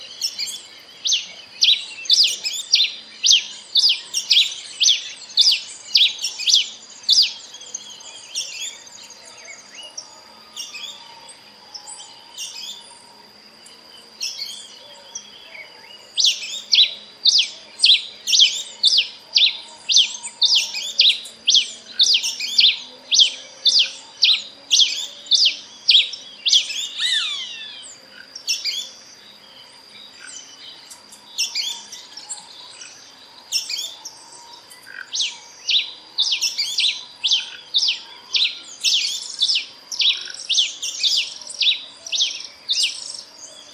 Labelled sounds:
Red Pileated Finch (Coryphospingus cucullatus)
- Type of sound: song
- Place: Reserva do Setor Sítio de Recreio Caraíbas-Goiânia, Goiás, Brazil
- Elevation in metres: 750
- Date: 2021-10-31 5:47